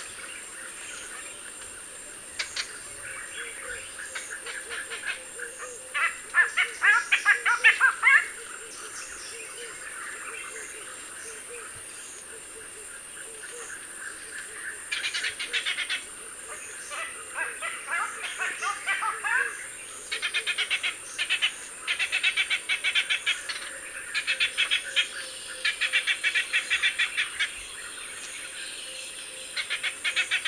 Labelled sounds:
Swamp Palm Bulbul (Thescelocichla leucopleura)